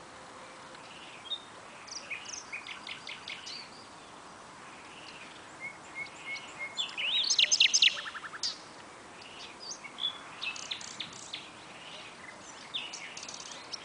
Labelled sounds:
Common Nightingale (Luscinia megarhynchos)
- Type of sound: song